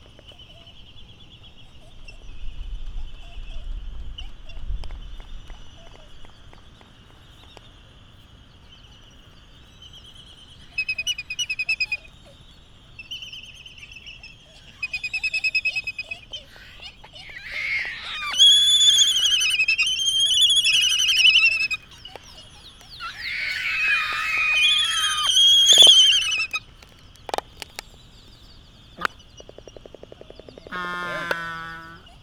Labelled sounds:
Laysan Albatross (Phoebastria immutabilis)
- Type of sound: call